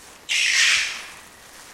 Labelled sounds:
New Zealand Kaka (Nestor meridionalis)
- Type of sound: call
- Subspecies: septentrionalis
- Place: Tawharanui Regional Park, Auckland, Auckland, New Zealand
- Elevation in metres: 20
- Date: 2013-01-03 10:47
- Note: single squawk